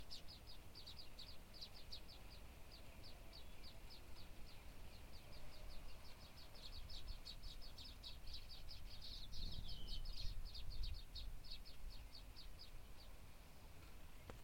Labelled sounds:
Baya Weaver (Ploceus philippinus)
- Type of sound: call
- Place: Anoor, Kanchipuram, Tamil Nadu, India
- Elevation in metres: 30
- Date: 2017-09-18 08:30
- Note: A huge flock of birds were seen on a palmyrah tree, many males actively building nests. Commotions heard when new males flew in from other places